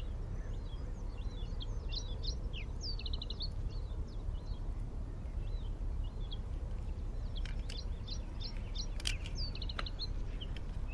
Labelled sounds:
Bluethroat (Luscinia svecica)
- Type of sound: song